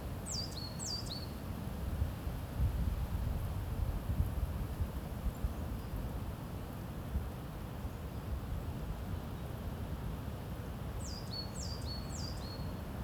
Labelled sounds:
Coal Tit (Periparus ater)
- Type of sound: song
- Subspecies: britannicus
- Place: Exton, Rutland, England, United Kingdom
- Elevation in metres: 110
- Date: 2024-04-07 10:30